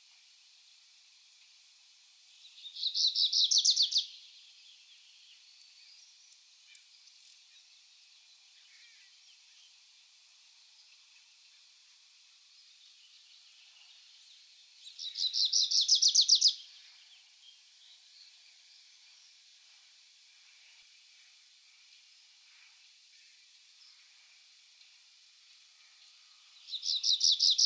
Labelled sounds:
Grace's Warbler (Setophaga graciae)
- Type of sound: song